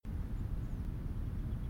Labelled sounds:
Red-throated Pipit (Anthus cervinus)
- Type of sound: flight call
- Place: Wellerlooi, Bergen, Limburg, Netherlands
- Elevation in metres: 30
- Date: 2019-10-16 09:37